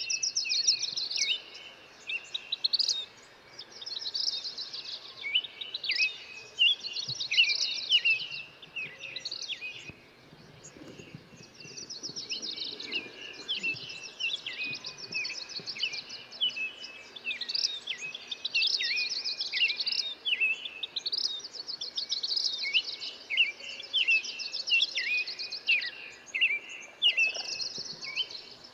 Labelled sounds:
Vermilion Flycatcher (Pyrocephalus obscurus)
- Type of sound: dawn song